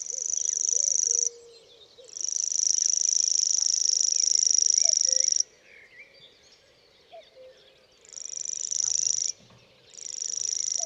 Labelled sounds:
Common Grasshopper Warbler (Locustella naevia)
- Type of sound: song